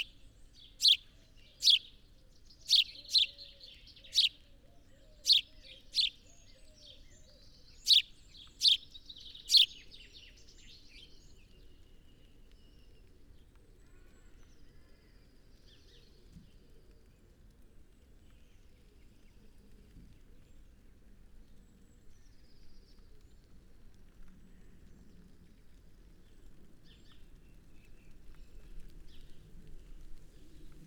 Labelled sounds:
Eurasian Tree Sparrow (Passer montanus)
- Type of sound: call